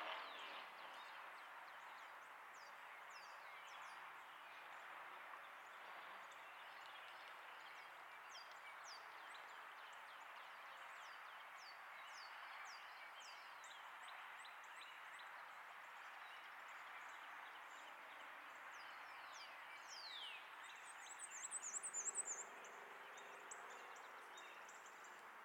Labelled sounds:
Black-and-white Warbler (Mniotilta varia)
- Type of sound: song